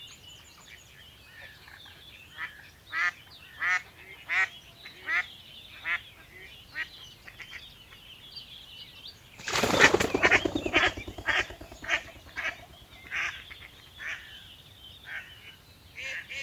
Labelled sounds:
Mallard (Anas platyrhynchos)
- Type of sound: call
- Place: Carreira, Leiria, Leiria, Portugal
- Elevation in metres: 0
- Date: 2019-07-06 07:30